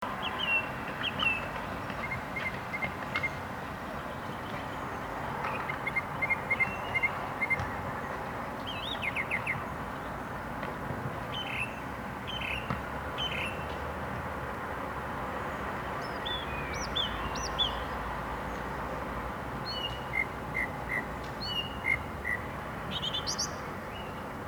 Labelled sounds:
Song Thrush (Turdus philomelos)
- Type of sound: song
- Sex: male
- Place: Brno, Brno-City District, South Moravian Region, Czech Republic
- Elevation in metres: 10
- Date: 2013-05-28 18:30